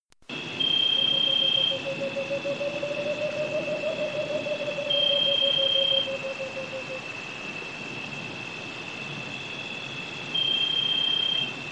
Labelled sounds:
Cinnamon Screech Owl (Megascops petersoni)
- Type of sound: song
- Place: Condor Mirador, Zamora-Chinchipe, Ecuador
- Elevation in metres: 1700
- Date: 2011-08-15 18:30